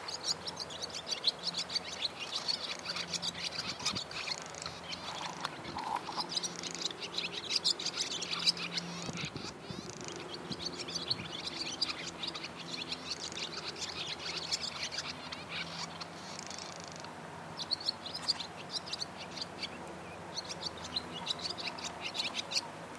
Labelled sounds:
Barn Swallow (Hirundo rustica)
- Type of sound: song
- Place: Port Alfred, Western District, Eastern Cape, South Africa
- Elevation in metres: 260
- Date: 2019-04-13 12:00
- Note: A small flock seen singing from a fence in mid April, just before they migrate north to the northern hemisphere